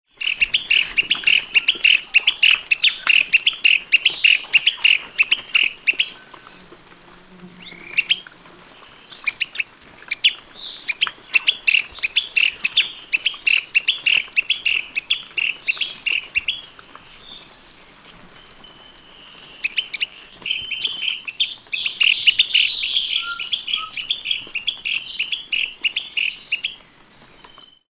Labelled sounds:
Yellow Tyrannulet (Capsiempis flaveola)
- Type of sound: song
- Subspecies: cerula
- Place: El Para, east of Archidona, Napo, Ecuador
- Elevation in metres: 750
- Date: 2011-01-24 8:50